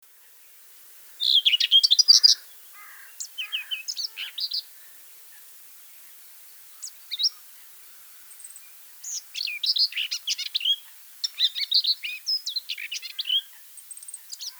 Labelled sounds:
Common Whitethroat (Curruca communis)
- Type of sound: alarm call, song
- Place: Kiesgrube Thaining, Landsberg am Lech, Oberbayern, Bayern, Germany
- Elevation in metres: 700
- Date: 2018-05-01 09:39
- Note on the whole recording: Location: bushes along the Northern side of the gravel pit. the same breeding habitat as last year. Sings a lot of variations and imitations (may be Common Greenshank at the beginning, Barn Swallow, European Goldfinch ...) . Its warning call at 2:12 is integrated in its song